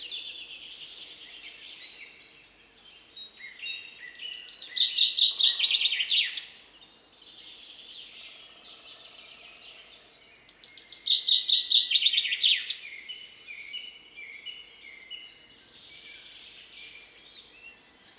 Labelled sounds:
Common Chaffinch (Fringilla coelebs)
- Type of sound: song